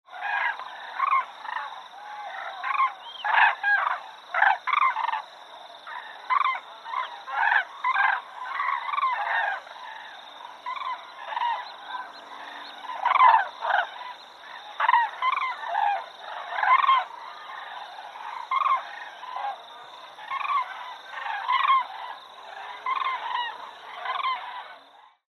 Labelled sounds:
Common Crane (Grus grus)
- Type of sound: call
- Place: Lake Cheleleka, Ethiopia
- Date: 2015-12-18 18:30
- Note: Birds at roost